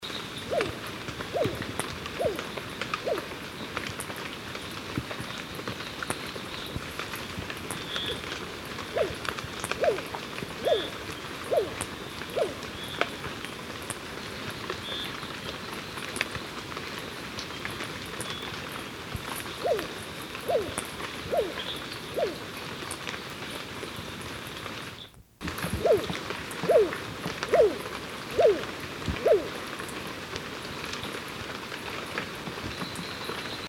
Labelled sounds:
Mottled Owl (Strix virgata)
- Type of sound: song
- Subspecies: virgata
- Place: El Oro: 7.3 km SSE Uzhcurumi, Ecuador
- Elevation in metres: 1500
- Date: 1991-02-14 19:30